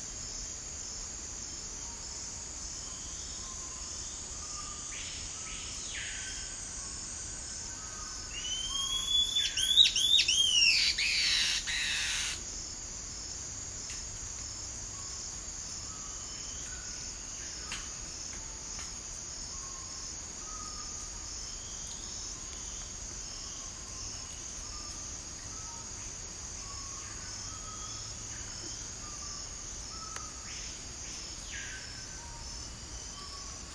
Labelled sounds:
Hairy-crested Antbird (Rhegmatorhina melanosticta)
- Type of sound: song